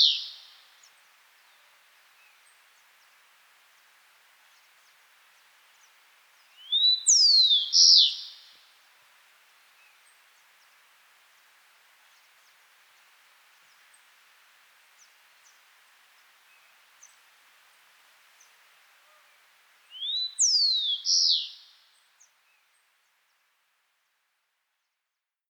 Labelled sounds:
Rufous-collared Sparrow (Zonotrichia capensis)
- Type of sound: song